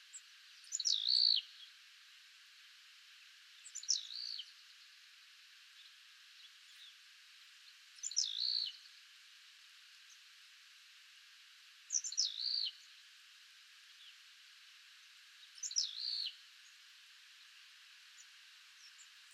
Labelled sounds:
Mexican Chickadee (Poecile sclateri)